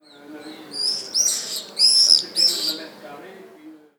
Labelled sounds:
Pallid Swift (Apus pallidus)
- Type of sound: call
- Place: Cordes-sur-Ciel, Tarn, Occitanie, France
- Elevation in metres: 280
- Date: 2018-05-24 20:30